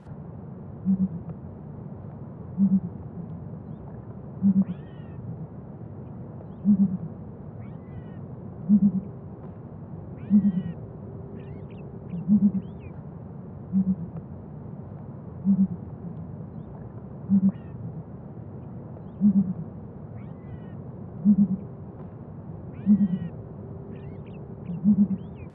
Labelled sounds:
Southern Ground Hornbill (Bucorvus leadbeateri)
- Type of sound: call
- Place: Flagstaff (near Cutwini), Transkei District, Eastern Cape, South Africa
- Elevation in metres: 220
- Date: 2019-07-06 08:00
- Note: Two birds were calling to each other, one was further away on newly burned grasslands on a flat hillside overlooking the sea on a warm, calm morning in mid winter. These two birds were part of a family group of four, with one juvenile amongst them